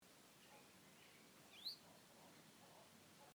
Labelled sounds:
Common Rosefinch (Carpodacus erythrinus)
- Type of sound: call
- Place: Quendale, Shetland Islands, Scotland, United Kingdom
- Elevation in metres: 10
- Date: 2021-09-09 13:00